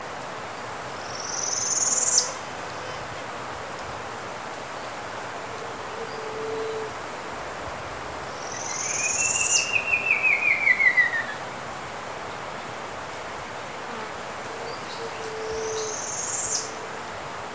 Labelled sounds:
Tropical Parula (Setophaga pitiayumi)
- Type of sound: song
- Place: Rancho Cielito, Tamaulipas, Mexico
- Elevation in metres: 100
- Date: 2000-06-02 16:00
- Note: ID certainty 100%. (Archiv. tape 102 side A track 41 seq. A)